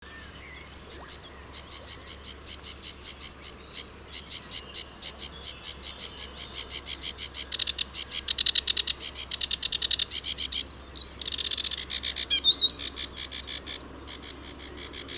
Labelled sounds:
Sedge Warbler (Acrocephalus schoenobaenus)
- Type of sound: song
- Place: Migné, Indre, Centre, France
- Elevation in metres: 100
- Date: 2013-06-11 17:00